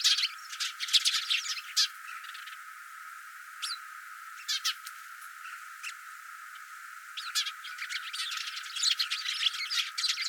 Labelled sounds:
Eurasian Tree Sparrow (Passer montanus)